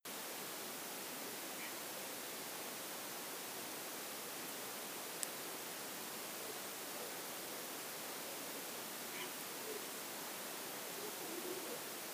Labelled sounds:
Purple Heron (Ardea purpurea)
- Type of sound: nocturnal flight call
- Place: Tierra de Barros (near Hornachos), Badajoz, Extremadura, Spain
- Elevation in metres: 550
- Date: 2020-04-24 00:30